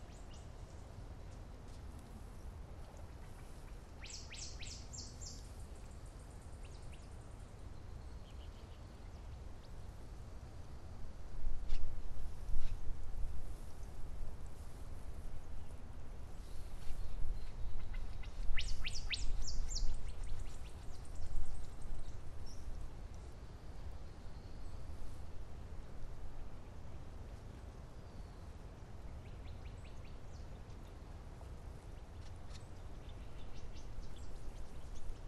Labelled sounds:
Tit-like Dacnis (Xenodacnis parina)
- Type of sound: call